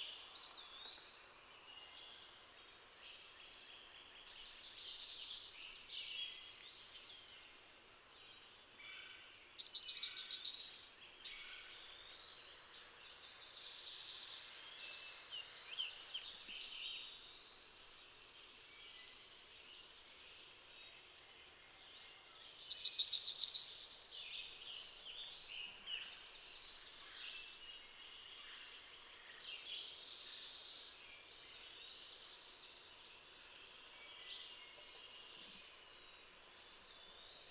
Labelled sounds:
Black-throated Blue Warbler (Setophaga caerulescens)
- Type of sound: song